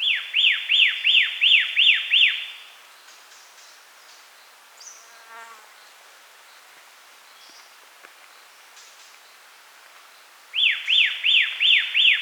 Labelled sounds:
Himalayan Cutia (Cutia nipalensis)
- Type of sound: song